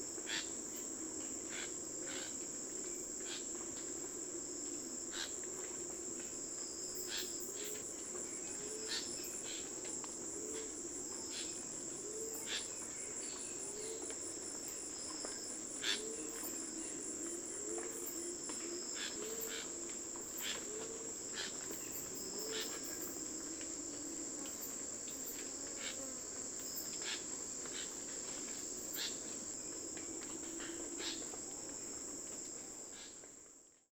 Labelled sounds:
Moluccan Monarch (Symposiachrus bimaculatus)
- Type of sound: call